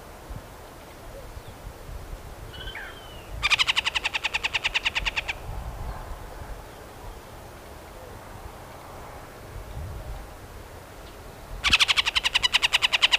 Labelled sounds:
Cinereous Harrier (Circus cinereus)
- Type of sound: alarm call (female)